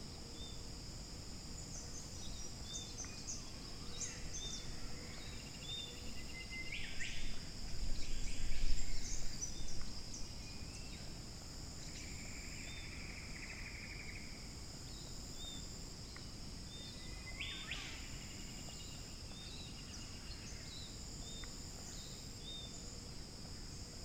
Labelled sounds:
Australian Golden Whistler (Pachycephala pectoralis)
- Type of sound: song